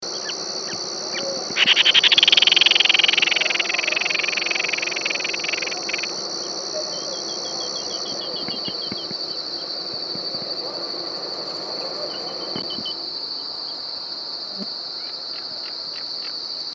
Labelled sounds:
Grey-breasted Crake (Laterallus exilis)
- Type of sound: call, song
- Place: Coromandel, Minas Gerais, Brazil
- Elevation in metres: 750
- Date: 2012-06-27 17:56